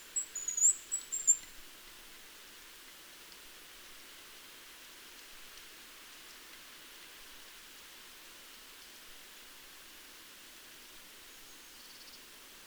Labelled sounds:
Hazel Grouse (Tetrastes bonasia)
- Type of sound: song